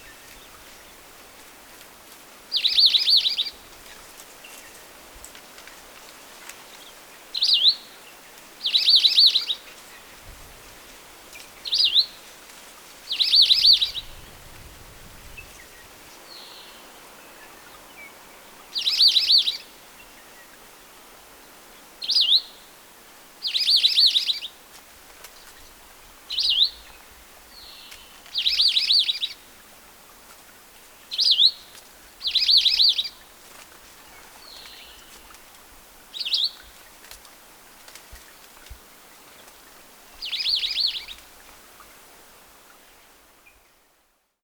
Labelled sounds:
Protea Canary (Crithagra leucoptera)
- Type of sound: call